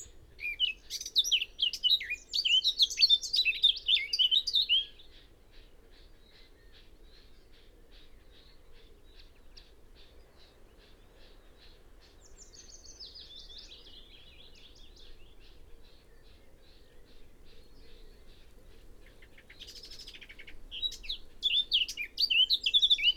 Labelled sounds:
Eurasian Blackcap (Sylvia atricapilla)
- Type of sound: song